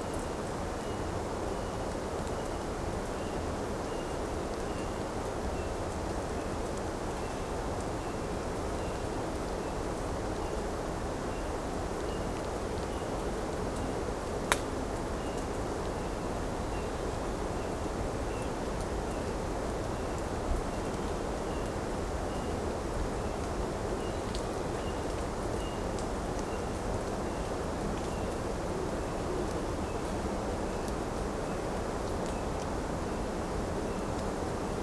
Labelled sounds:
Eurasian Dotterel (Charadrius morinellus)
- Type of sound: flight call, nocturnal flight call
- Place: Slyudyansky District, Buryatia, Russian Federation
- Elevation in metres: 500
- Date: 2019-06-20 05:00